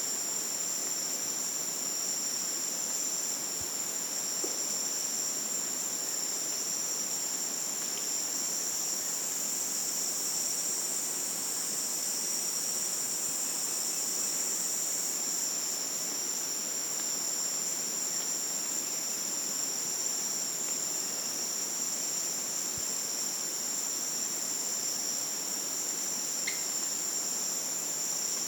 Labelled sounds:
White-eyed Tody-Tyrant (Hemitriccus zosterops)
- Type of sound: song